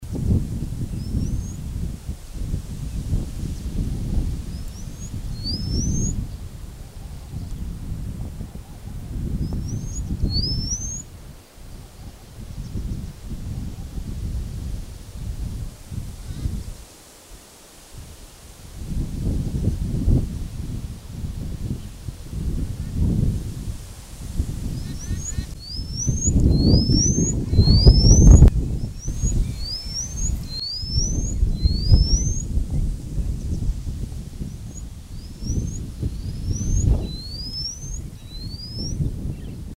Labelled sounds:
Indian Bush Lark (Mirafra erythroptera)
- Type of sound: song
- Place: Sultanpur Bird Sanctuary Fields, India
- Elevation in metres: 200
- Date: 2011-03-06
- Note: Given in a short, stuttering flight into the wind sometimes almost hovering before settling on top of a tree